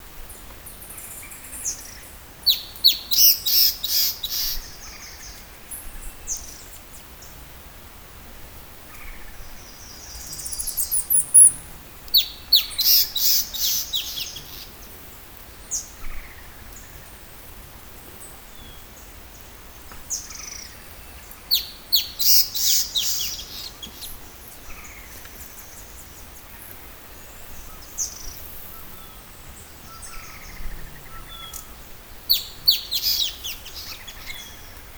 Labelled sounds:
Streak-headed Antbird (Drymophila striaticeps)
- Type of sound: song
- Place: Cosanga, Quijos, Napo, Ecuador
- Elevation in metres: 2200
- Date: 2023-09-20 09:00